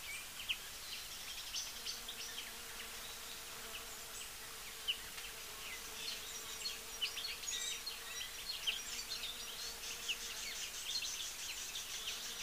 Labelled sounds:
Common Linnet (Linaria cannabina)